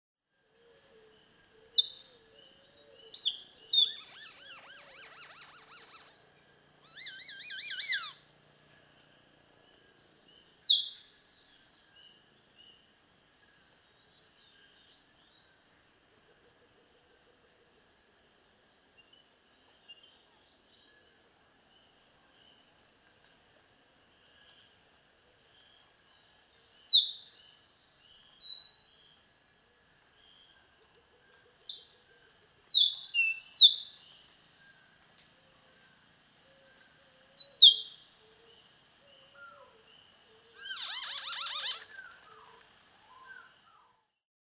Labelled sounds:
Helmeted Myna (Basilornis galeatus)
- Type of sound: call, song
- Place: Salakan area, Peleng, Indonesia
- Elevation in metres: 130
- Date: 2019-12-31 18:00
- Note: Various vocalizations from a pair of birds perched high and mostly hidden in cutover secondary forest